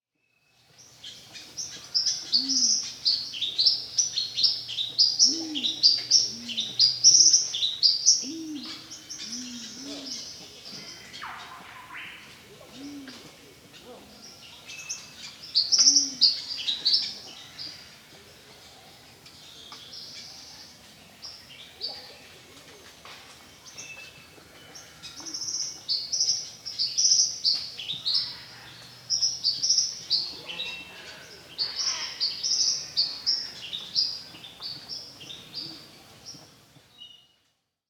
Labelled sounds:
Brown Gerygone (Gerygone mouki)
- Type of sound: song
- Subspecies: mouki
- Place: Wooroonooran, Tablelands Regional, Queensland, Australia
- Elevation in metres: 750
- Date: 2018-08-25 08:00